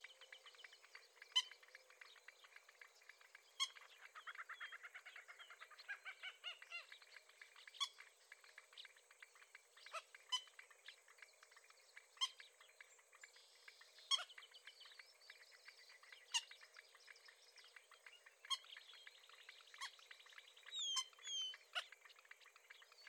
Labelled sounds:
Common Gallinule (Gallinula galeata)
- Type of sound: call
- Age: adult
- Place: Privanzas Los Mochis Ahome, Sinaloa, Mexico
- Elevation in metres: 10
- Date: 2020-06-20 07:30